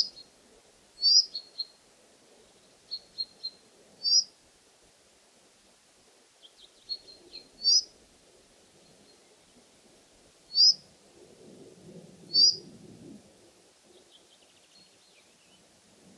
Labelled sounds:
Semicollared Flycatcher (Ficedula semitorquata)